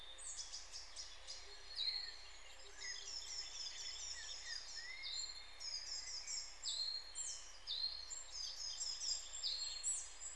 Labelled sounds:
Coal Tit (Periparus ater)
- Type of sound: call, song
- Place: Bieszczady Mts., Gmina Cisna, leski, Podkarpackie Voivodeship, Poland
- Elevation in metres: 650
- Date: 2020-04-30 20:15
- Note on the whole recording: mixed forest, automatic record